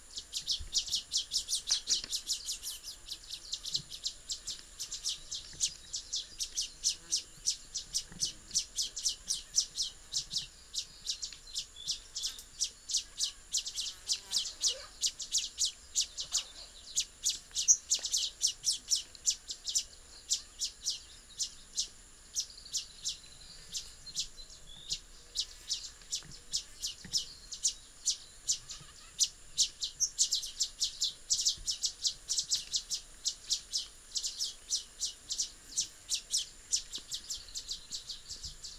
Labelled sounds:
Mangrove Warbler (Setophaga petechia)
- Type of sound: begging call
- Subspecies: rhizophorae
- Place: Topolobampo, Ahome, Sinaloa, Mexico
- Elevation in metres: 0
- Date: 2019-07-12 08:30